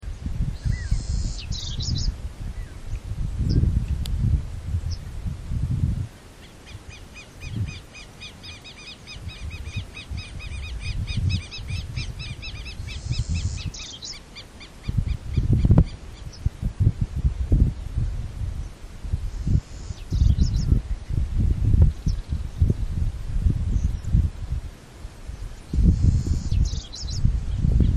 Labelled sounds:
Short-billed Pipit (Anthus furcatus)
- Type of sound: song
- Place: Banhado do Maçarico, Rio Grande, Rio Grande do Sul, Brazil
- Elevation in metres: 7
- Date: 2011-10-23 14:00
- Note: After playback; in sandy grassland next to wetland